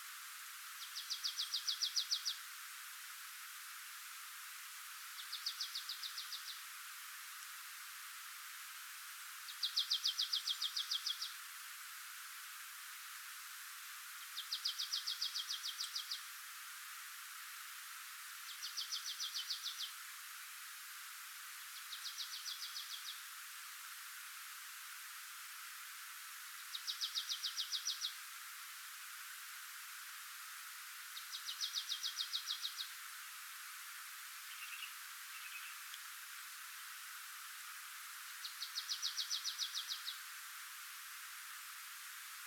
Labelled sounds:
Marsh Tit (Poecile palustris)
- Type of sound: song